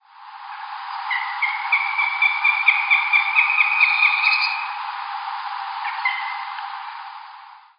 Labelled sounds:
Northern Goshawk (Accipiter gentilis)
- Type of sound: song
- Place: Mölndal, Mölndal Municipality, Västra Götalands län, Sweden
- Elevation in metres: 100
- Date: 2022-04-05 11:39